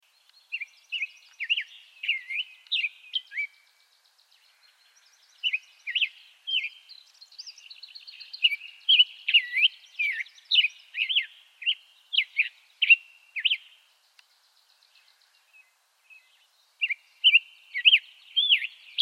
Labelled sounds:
Hepatic Tanager (Piranga hepatica)
- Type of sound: song
- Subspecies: hepatica
- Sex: male
- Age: adult
- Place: Strayhorse Campground area, Greenlee County, Arizona, United States
- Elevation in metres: 2300
- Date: 2019-05-31 09:20
- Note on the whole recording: male singing from just under the crown of a tall, 30 m pine; correct year is 2019, contra file name]